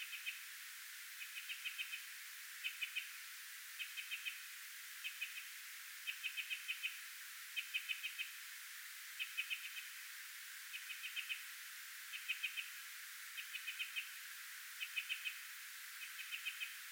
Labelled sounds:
Red Crossbill (Loxia curvirostra)
- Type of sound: call